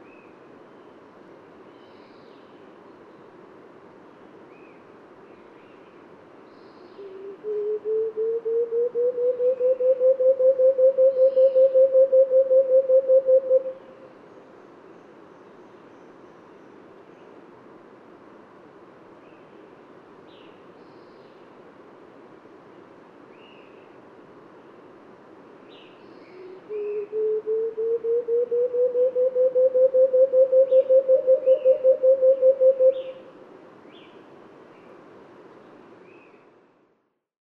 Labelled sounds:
Chestnut-throated Huet-huet (Pteroptochos castaneus)
- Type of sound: song